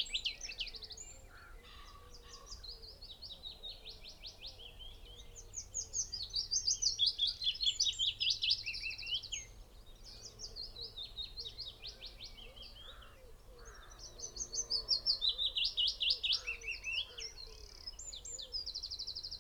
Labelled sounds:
Willow Warbler (Phylloscopus trochilus)
- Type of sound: song